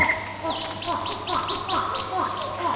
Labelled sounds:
Plain Xenops (Xenops minutus)
- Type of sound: call
- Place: Cocha Cashu Biological Station, Manu National Park, Peru
- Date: 2001-10-02
- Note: single burst of high-pitched calls. Habitat: Evergreen lowland forest, Flood plain forest. Ref: CC12A618